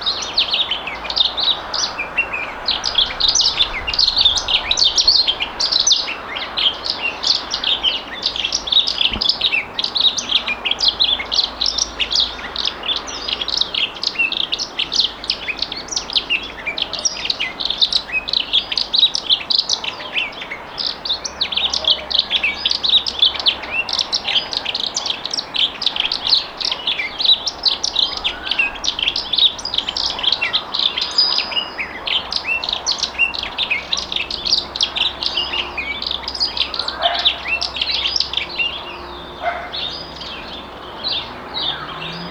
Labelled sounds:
Orange River White-eye (Zosterops pallidus)
- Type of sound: song